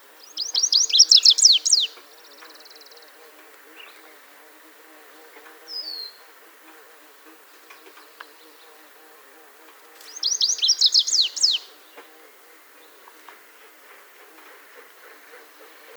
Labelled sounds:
Lazuli Bunting (Passerina amoena)
- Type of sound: song